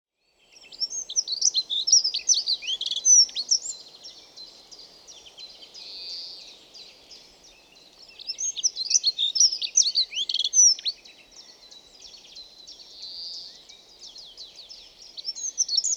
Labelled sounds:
Dunnock (Prunella modularis)
- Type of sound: song
- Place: Il'nytsya, Irshavs'kyi district, Zakarpattia Oblast, Ukraine
- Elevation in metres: 850
- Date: 2023-05-07 14:30
- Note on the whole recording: High-pass filtered. sd702 + pro mini parabolic + pip